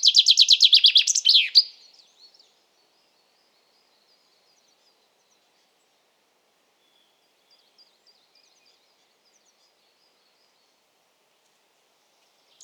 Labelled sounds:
Common Chaffinch (Fringilla coelebs)
- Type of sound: song